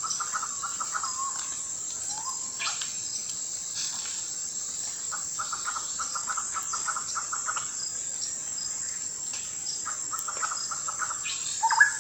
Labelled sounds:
Song Wren (Cyphorhinus phaeocephalus)
- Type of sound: song